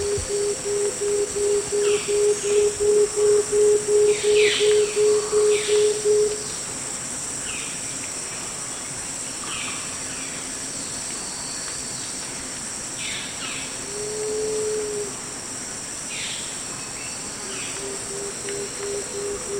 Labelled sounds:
Stephan's Emerald Dove (Chalcophaps stephani)
- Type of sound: song